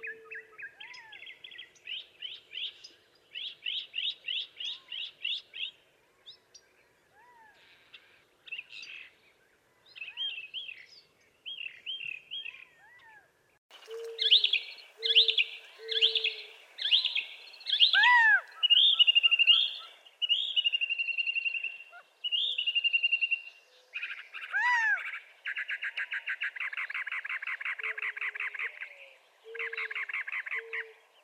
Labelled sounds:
Northern Mockingbird (Mimus polyglottos)
- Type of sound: song